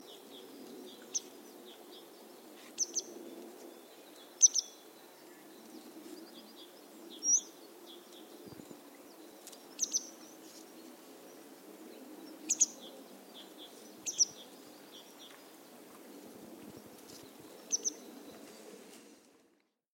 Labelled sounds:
Grey Wagtail (Motacilla cinerea)
- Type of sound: call
- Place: Radelfingen, Aarberg, Bern, Switzerland
- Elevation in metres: 460
- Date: 2018-03-23 11:30